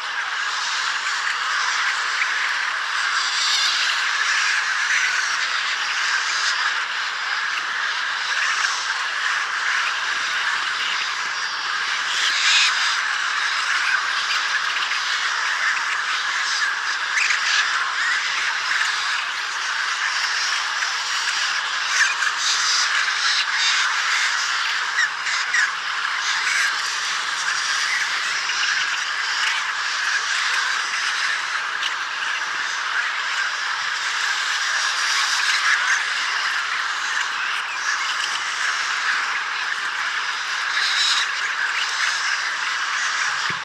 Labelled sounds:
Yellow-headed Blackbird (Xanthocephalus xanthocephalus)
- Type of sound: call